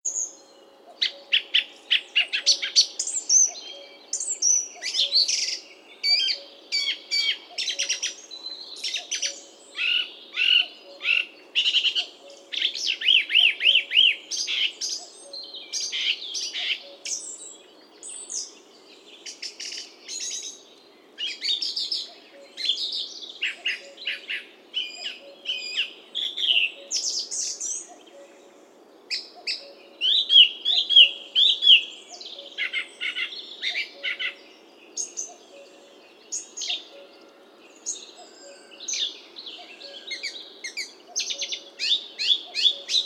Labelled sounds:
Song Thrush (Turdus philomelos)
- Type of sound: song
- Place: Geel, Antwerpen, Vlaanderen, Belgium
- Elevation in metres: 20
- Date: 2020-05-03 21:20